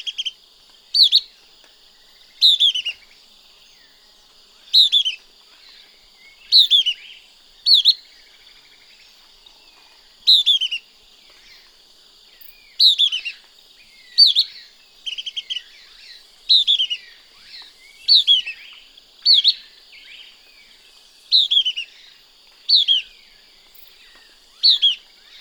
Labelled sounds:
Grey-breasted Flycatcher (Lathrotriccus griseipectus)
- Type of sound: dawn song